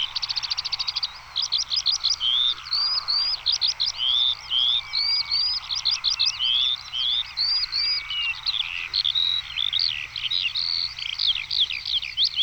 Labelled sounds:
Eurasian Skylark (Alauda arvensis)
- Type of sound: song